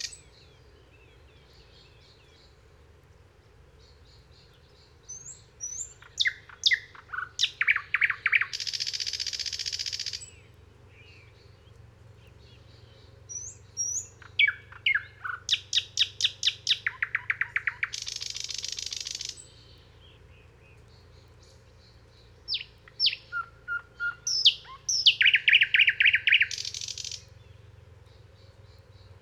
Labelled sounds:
Thrush Nightingale (Luscinia luscinia)
- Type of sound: song